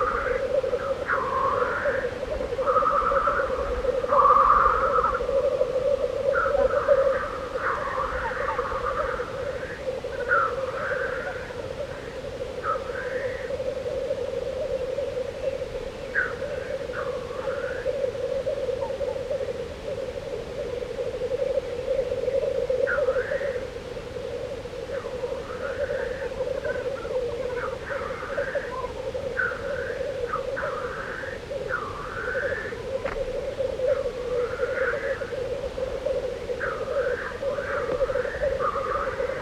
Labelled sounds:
Black Grouse (Lyrurus tetrix)
- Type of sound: song